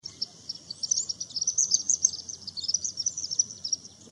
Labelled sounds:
Sick's Swift (Chaetura meridionalis)
- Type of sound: flight call
- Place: Rio Curitiba, Itanhaém, São Paulo, Brazil
- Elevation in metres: 10
- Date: 2016-09-29 07:30